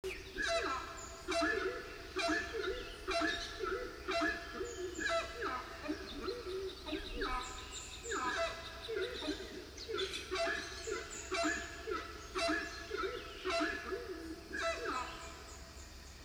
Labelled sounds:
Horned Screamer (Anhima cornuta)
- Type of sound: song
- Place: Centro de Investigación y Conservación de Río Los Amigos (CICRA), Peru
- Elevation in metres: 260
- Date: 2018-06-05 06:00